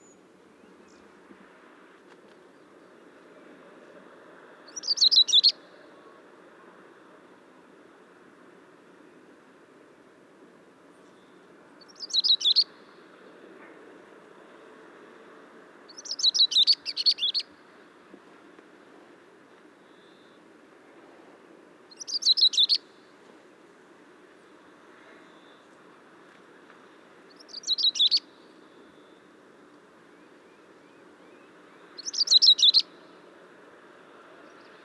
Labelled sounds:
Long-tailed Rosefinch (Carpodacus sibiricus)
- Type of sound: song